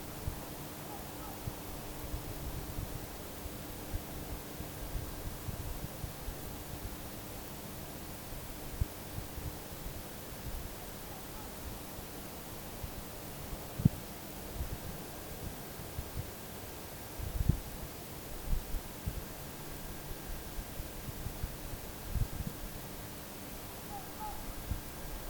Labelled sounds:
Eurasian Eagle-Owl (Bubo bubo)
- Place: Besançon, Doubs, Bourgogne-Franche-Comté, France
- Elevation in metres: 300
- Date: 2020-11-24 00:00
- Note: Cri enregistré au milieu de longues séquences de chants d'un couple de grand-duc. Je ne trouve rien qui corresponde. Espèce a confirmer ?